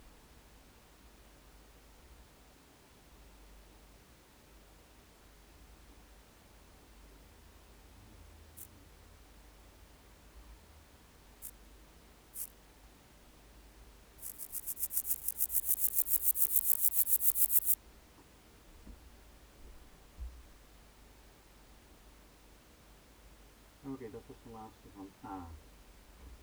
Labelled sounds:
Corsican Grasshopper (Chorthippus corsicus)
- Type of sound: calling song
- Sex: male
- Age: adult
- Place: Corsica, Col de Vergio, 28VII2006, France
- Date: 2006-08-27 10:23
- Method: studio recording
- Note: male A